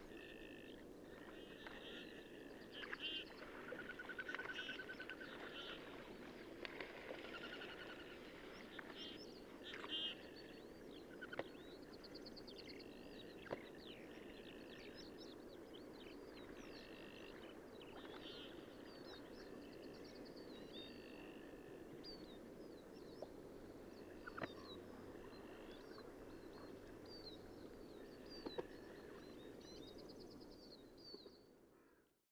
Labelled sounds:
Common Goldeneye (Bucephala clangula)